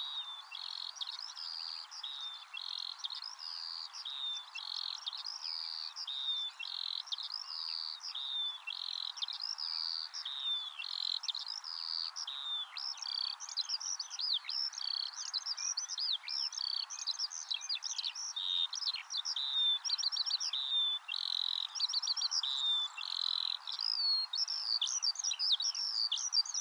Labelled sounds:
Eurasian Skylark (Alauda arvensis)
- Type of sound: song